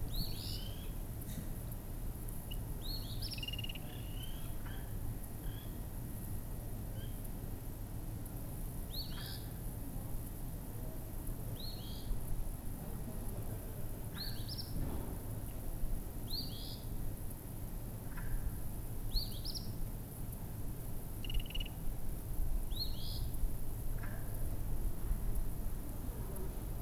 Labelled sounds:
Eastern Phoebe (Sayornis phoebe)
- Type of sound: song